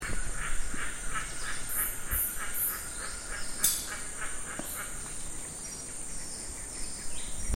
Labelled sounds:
White-thighed Hornbill (Bycanistes albotibialis)
- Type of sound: song
- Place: Lobeke National park, Gran Savanna camp, Cameroon
- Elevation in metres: 400
- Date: 2019-03-14 17:30
- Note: Same group as other recordings, but half an hour later